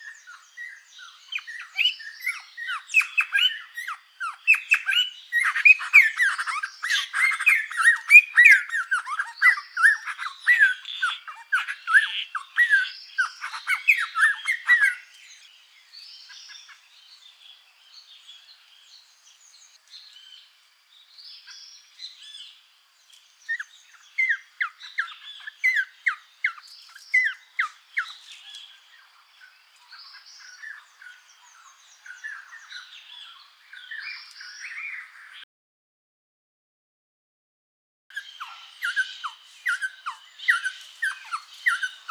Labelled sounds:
Rufous-backed Wren (Campylorhynchus capistratus)